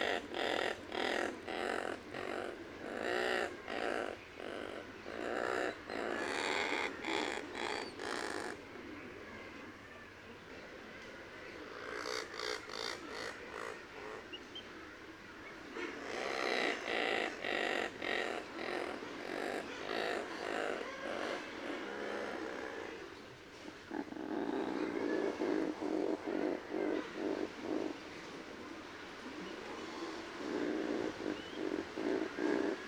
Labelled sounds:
Razorbill (Alca torda)
- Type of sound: call